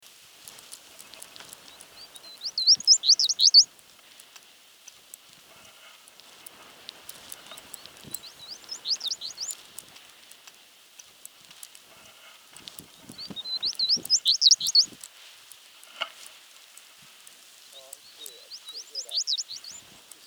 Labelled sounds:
Smith's Longspur (Calcarius pictus)
- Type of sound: song
- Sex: male
- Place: Denali Highway MP17-71 (nr Maclaran River), Matanuska-Susitna, Alaska, United States
- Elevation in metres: 950
- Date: 2015-06-09 10:19